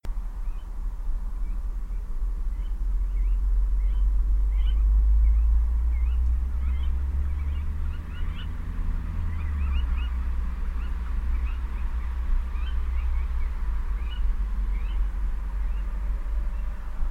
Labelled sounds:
Red Knot (Calidris canutus)
- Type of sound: flight call, nocturnal flight call
- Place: Great Britain, North Yorkshire, England, United Kingdom
- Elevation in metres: 30
- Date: 2021-05-02 23:00